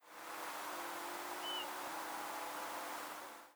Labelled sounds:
European Golden Plover (Pluvialis apricaria)
- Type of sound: nocturnal flight call
- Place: Tartu, Tartu City, Tartu maakond, Estonia
- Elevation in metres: 70
- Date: 2021-09-15 22:00
- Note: Golden or Grey Plover? HPF NR